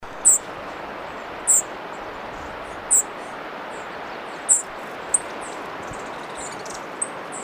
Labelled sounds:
Parodi's Hemispingus (Kleinothraupis parodii)
- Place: Abra Malaga, Peru
- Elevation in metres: 3682
- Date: 2008-07-26 09:00
- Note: alarm call after playback